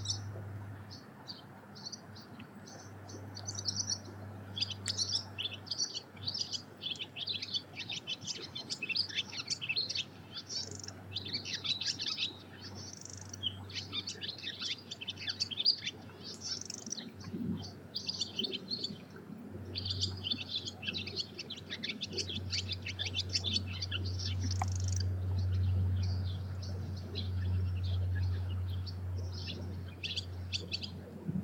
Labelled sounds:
Barn Swallow (Hirundo rustica)